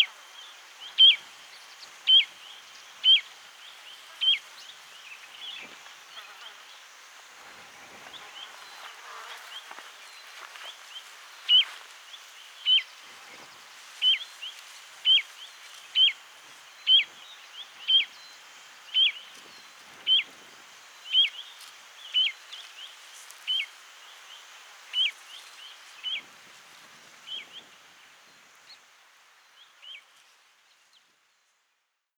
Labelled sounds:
Hill Prinia (Prinia superciliaris)
- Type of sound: song